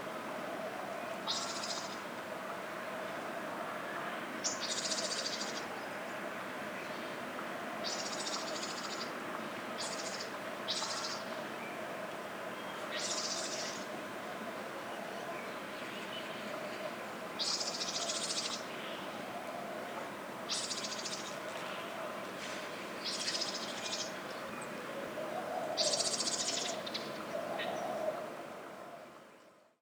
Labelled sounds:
Japanese Tit (Parus minor)
- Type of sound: call